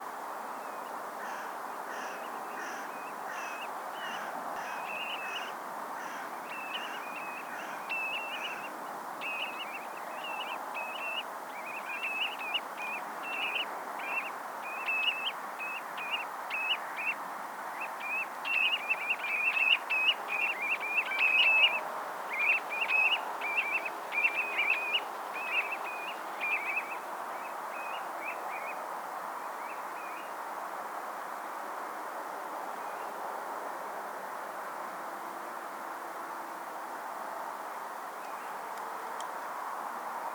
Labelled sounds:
Common Ringed Plover (Charadrius hiaticula)
- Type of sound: flight call
- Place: Kortrijk, West-Vlaanderen, Vlaanderen, Belgium
- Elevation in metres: 50
- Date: 2017-09-15 07:40